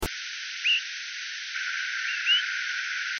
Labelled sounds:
Swainson's Thrush (Catharus ustulatus)
- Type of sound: flight call
- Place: United States Caroline New York Nocturnal Flight Call Recording Station, United States
- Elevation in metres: 420
- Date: 2013-09-24 00:00
- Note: Nocturnal flight calls recorded between midnight and 6 AM